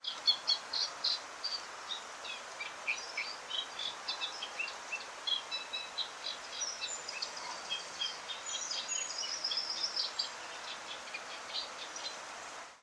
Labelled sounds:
Eurasian Reed Warbler (Acrocephalus scirpaceus)
- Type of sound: song
- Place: Estuário do Âncora, Caminha, Viana do Castelo, Portugal
- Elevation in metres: 0
- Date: 2024-03-23 12:34